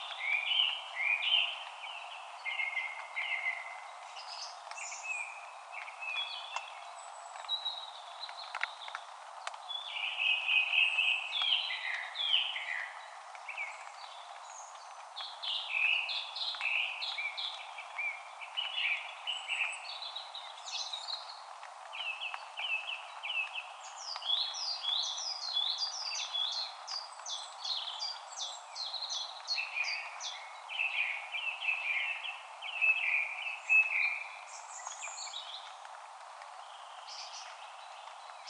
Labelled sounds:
Song Thrush (Turdus philomelos)
- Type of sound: song